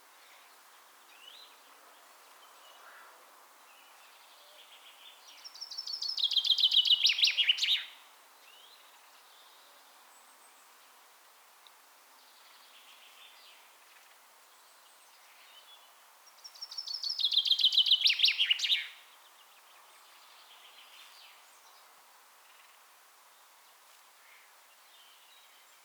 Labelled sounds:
Common Chaffinch (Fringilla coelebs)
- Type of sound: song